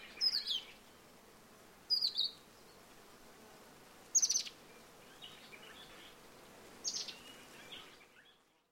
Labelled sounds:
Reunion Olive White-eye (Zosterops olivaceus)
- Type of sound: call, song
- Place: La Roche Ecrite Nature Reserve, Réunion, France
- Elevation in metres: 1500
- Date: 2019-03-09 09:00